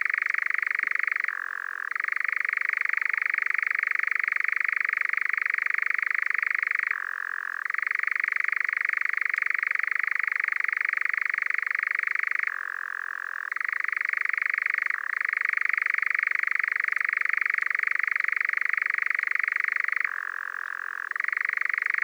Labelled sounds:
European Nightjar (Caprimulgus europaeus)
- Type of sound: song